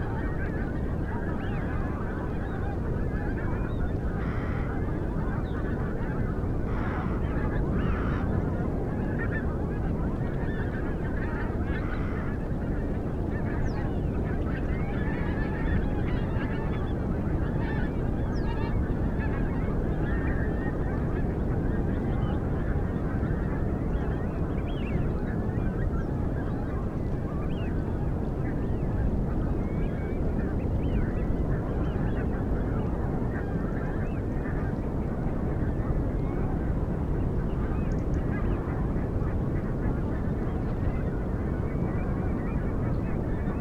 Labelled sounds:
Pink-footed Goose (Anser brachyrhynchus)